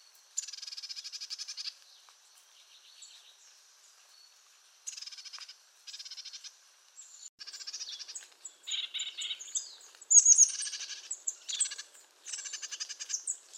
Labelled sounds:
Bridled Titmouse (Baeolophus wollweberi)
- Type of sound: call